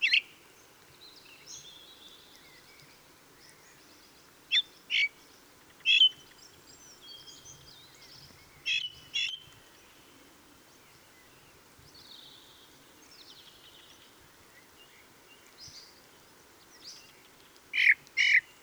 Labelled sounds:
Ring Ouzel (Turdus torquatus)
- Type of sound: song